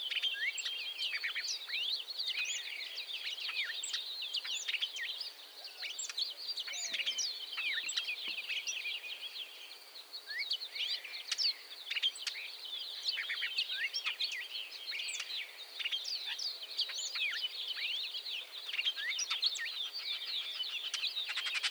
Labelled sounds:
Bullock's Oriole (Icterus bullockii)